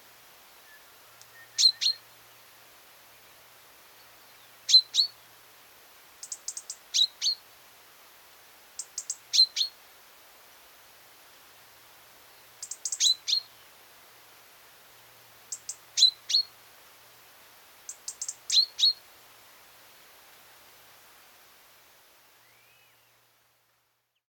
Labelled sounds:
Common Chaffinch (Fringilla coelebs)
- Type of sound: call